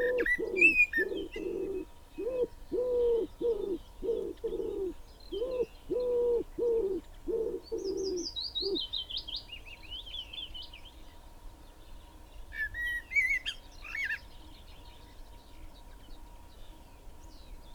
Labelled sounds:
Willow Warbler (Phylloscopus trochilus)
- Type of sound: song